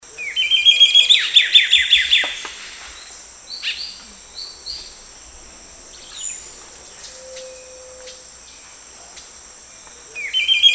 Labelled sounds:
Scarlet-rumped Cacique (Cacicus microrhynchus)
- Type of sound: call, song
- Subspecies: microrhynchus
- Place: Las Esquinas Rainforest Lodge, Puntarenas, Costa Rica
- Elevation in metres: 100
- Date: 2012-07-03